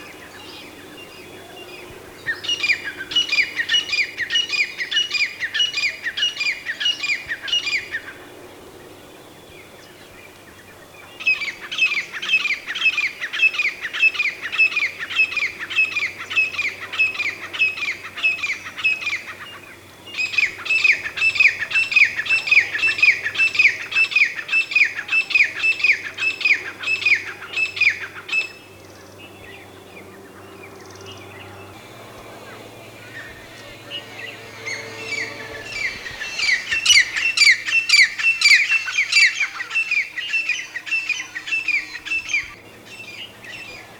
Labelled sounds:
Grey Francolin (Ortygornis pondicerianus)
- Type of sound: song
- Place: Shreenagar Rural, Bharatpur, Rajasthan, India
- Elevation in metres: 180
- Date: 1986-02-11 18:00